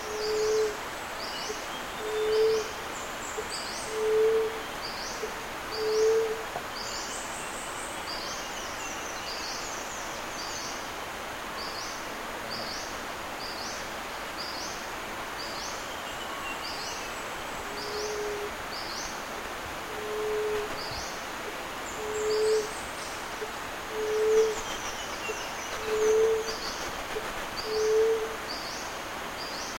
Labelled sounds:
Common Emerald Dove (Chalcophaps indica)
- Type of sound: song